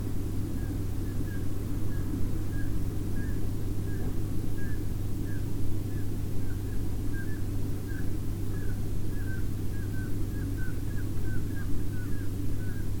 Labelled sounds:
Common Scoter (Melanitta nigra)
- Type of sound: nocturnal flight call
- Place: Great Britain (near Filey), North Yorkshire, England, United Kingdom
- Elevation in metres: 40
- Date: 2021-04-13 01:00